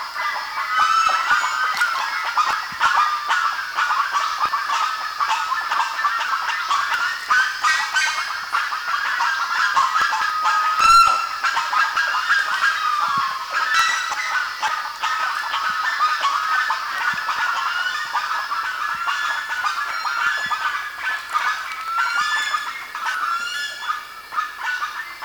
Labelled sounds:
Cauca Guan (Penelope perspicax)